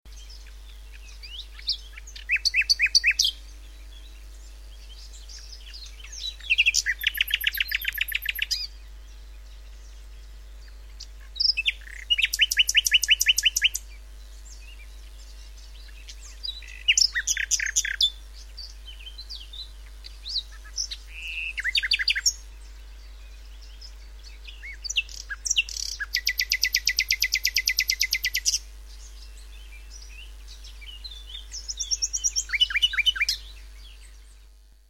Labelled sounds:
Common Nightingale (Luscinia megarhynchos)
- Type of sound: song
- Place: Remerschen, Schengen, Luxembourg
- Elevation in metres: 160
- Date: 1998-05-10 08:15